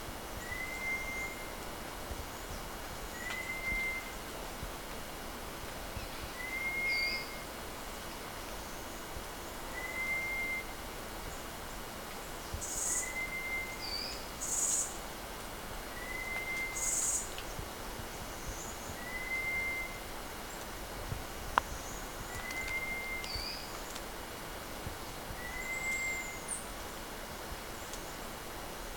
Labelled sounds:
Bicolored Antpitta (Grallaria rufocinerea)
- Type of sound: call